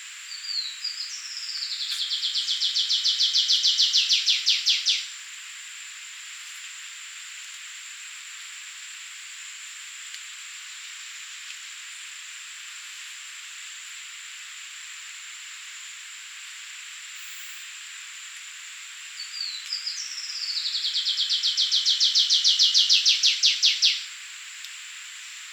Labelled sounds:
Buff-rumped Warbler (Myiothlypis fulvicauda)
- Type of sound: song
- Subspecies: semicervina
- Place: Playa de Oro, Esmeraldas Province, Ecuador
- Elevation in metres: 160
- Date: 2012-03-24 8:27